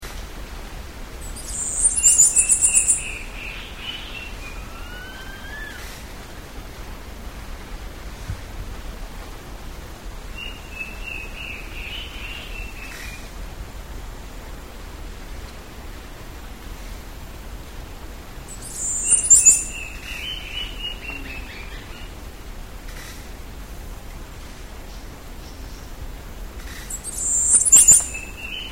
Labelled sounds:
Slate-colored Seedeater (Sporophila schistacea)
- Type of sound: song
- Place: Km 6 on road to Warnes, Riberalta, Beni, Bolivia
- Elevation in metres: 135
- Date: 1994-03-30 10:00
- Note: Strongest parts are distorted. I think that this was caused by the recording level of the recorder being too high